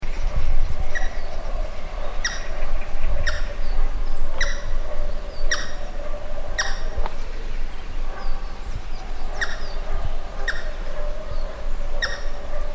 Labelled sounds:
Brown Eared Pheasant (Crossoptilon mantchuricum)
- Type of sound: call
- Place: Xuanzhong Si (Temple), Jiaocheng, Shanxi Province, China
- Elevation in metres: 1000
- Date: 2012-06-22 08:50
- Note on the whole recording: Calls of an adult whilst feeding